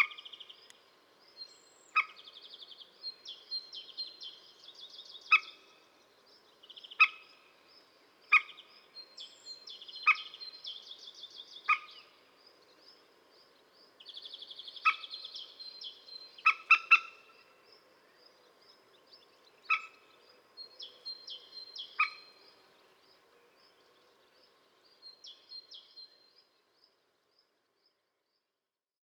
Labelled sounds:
Common Moorhen (Gallinula chloropus)
- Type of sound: alarm call